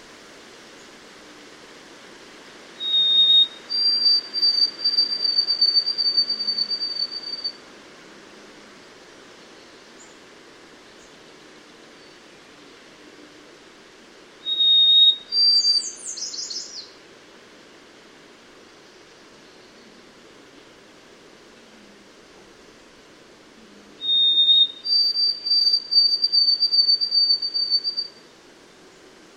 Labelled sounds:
White-throated Sparrow (Zonotrichia albicollis)
- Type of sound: song